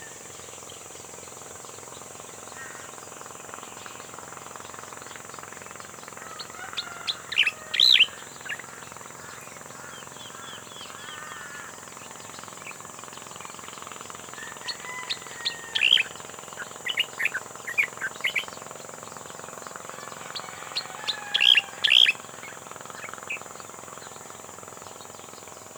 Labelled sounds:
Striated Grassbird (Megalurus palustris)
- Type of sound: song